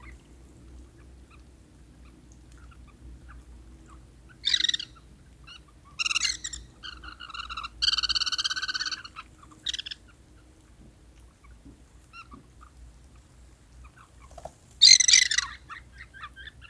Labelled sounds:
Black Turnstone (Arenaria melanocephala)